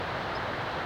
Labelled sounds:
Black Redstart (Phoenicurus ochruros)
- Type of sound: nocturnal flight call
- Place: Cost ar Reun, Ouessant, Finistère, Bretagne, France
- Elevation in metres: 20
- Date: 2019-09-23 01:00